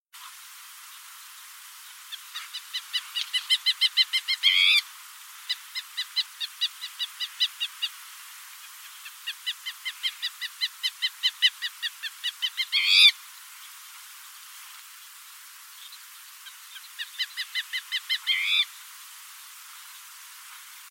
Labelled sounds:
Black-winged Lapwing (Vanellus melanopterus)
- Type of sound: call
- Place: Port Alfred, Western District, Eastern Cape, South Africa
- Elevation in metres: 190
- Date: 2015-09-02 11:00
- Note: Bird seen calling from a flat grassy plain on a windy day. High pass filter and noise reduction used to try and filter out wind noise